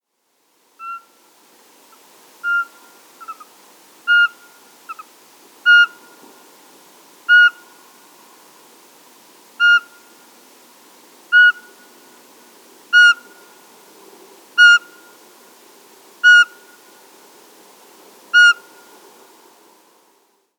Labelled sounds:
Eurasian Pygmy Owl (Glaucidium passerinum)
- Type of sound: song
- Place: Tromsdalen, Verdal, Nord-Trøndelag, Norway
- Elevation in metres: 260
- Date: 2017-01-27 16:30